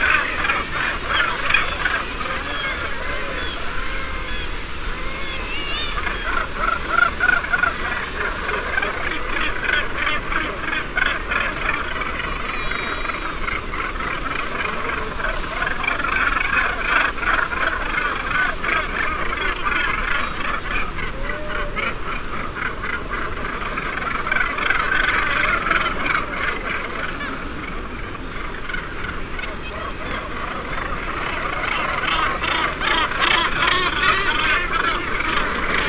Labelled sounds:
Northern Gannet (Morus bassanus)